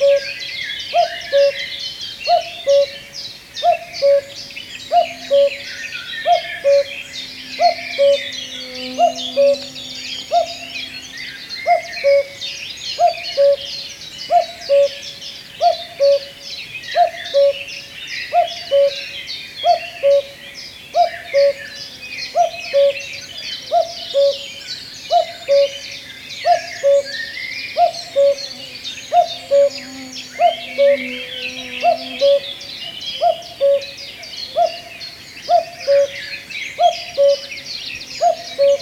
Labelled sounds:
Common Cuckoo (Cuculus canorus)
- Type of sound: song